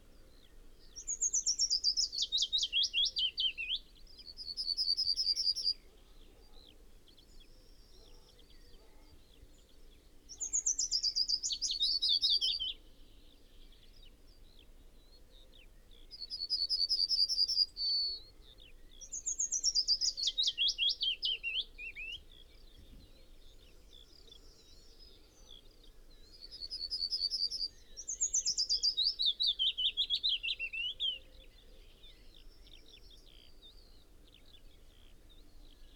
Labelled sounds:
Willow Warbler (Phylloscopus trochilus)
- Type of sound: song